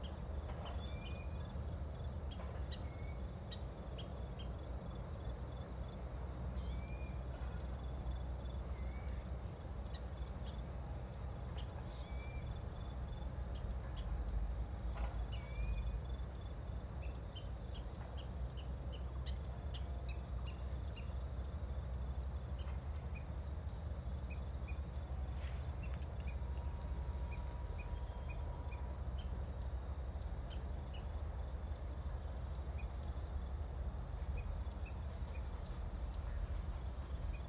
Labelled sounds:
Brown-cheeked Rail (Rallus indicus)
- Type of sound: call